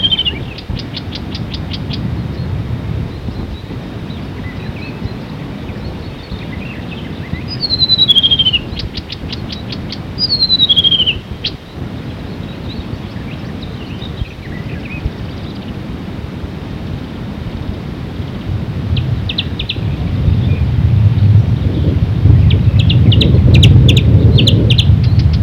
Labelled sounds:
Blyth's Reed Warbler (Acrocephalus dumetorum)
- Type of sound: song